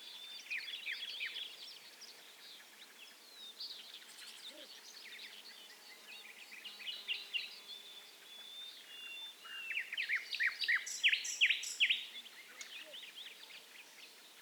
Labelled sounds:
Common Nightingale (Luscinia megarhynchos)
- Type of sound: song